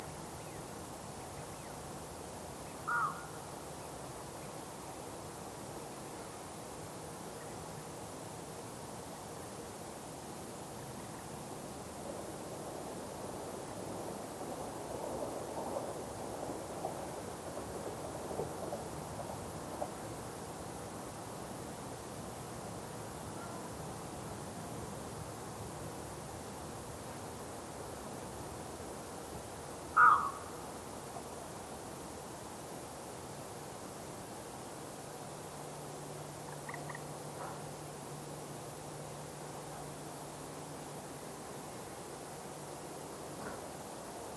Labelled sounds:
Eurasian Bittern (Botaurus stellaris)
- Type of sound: nocturnal flight call
- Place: Amersfoort, Amersfoort, Utrecht, Netherlands
- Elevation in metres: 30
- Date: 2021-03-22 21:35